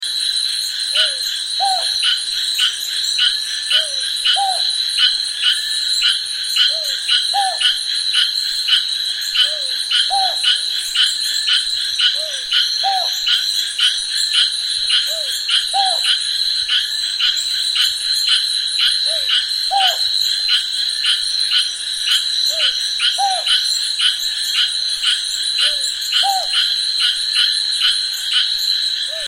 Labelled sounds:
Luzon Hawk-Owl (Ninox philippensis)
- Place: Hamut, Baliuag, Sierra Madre Mountains, Luzon, Philippines
- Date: 2009-05-11 20:00